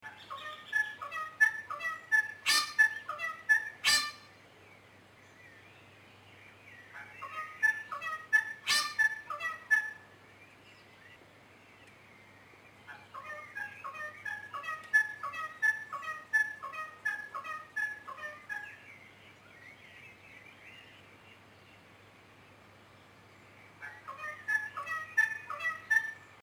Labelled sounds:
Little Wattlebird (Anthochaera chrysoptera)
- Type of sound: call
- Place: Coburg, Victoria, Australia
- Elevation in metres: 60
- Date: 2011-12-23 05:30
- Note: A bird calling at dawn